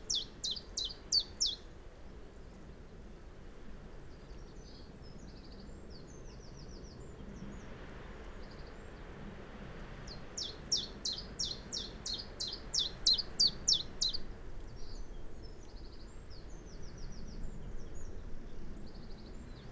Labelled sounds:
Common Chiffchaff (Phylloscopus collybita)
- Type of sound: song